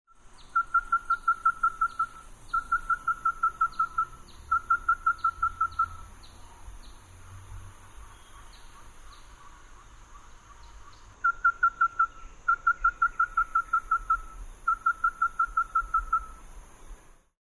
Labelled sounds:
Yellow-throated Tinkerbird (Pogoniulus subsulphureus)
- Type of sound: song
- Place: Mabira forest, Uganda
- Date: 2022-06-13 10:30